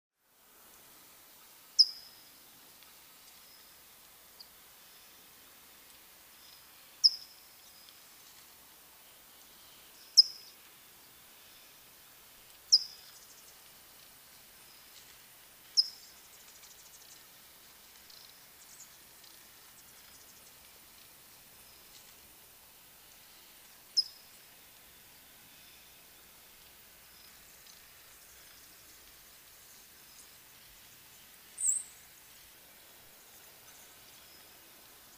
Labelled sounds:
California Towhee (Melozone crissalis)
- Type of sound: call, flight call
- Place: Monument Rd and nearby trails, Tijuana River Valley, San Diego, California, United States
- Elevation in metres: 10
- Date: 2019-08-08 07:19
- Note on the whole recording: includes two interactions with three birds interacting at the end--with some of it in flight